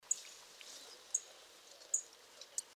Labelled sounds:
Rustic Bunting (Emberiza rustica)
- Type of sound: call
- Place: De Fonteintjes (East), Blankenberge, West-Vlaanderen, Belgium
- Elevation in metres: 10
- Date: 2021-10-09